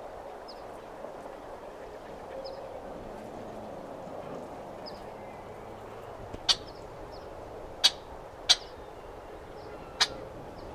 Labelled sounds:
Ridgway's Rail (Rallus obsoletus)
- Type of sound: call